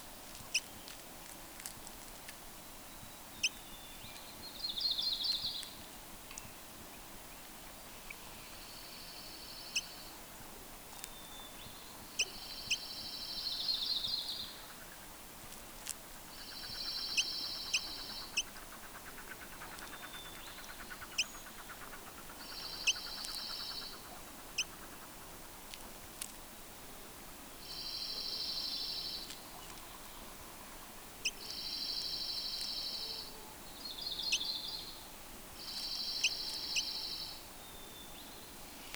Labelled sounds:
Red Crossbill (Loxia curvirostra)
- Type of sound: call